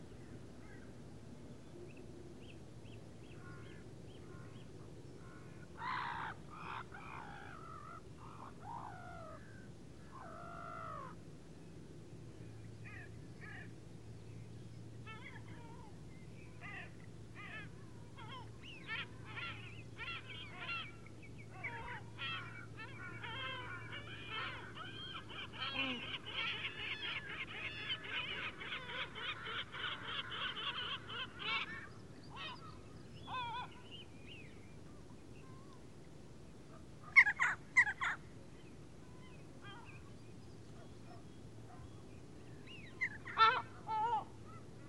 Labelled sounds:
Lesser Black-backed Gull (Larus fuscus)
- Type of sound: flight call
- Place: Ballyvoge, Cork, County Cork, Ireland
- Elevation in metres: 50
- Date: 2022-03-04 07:00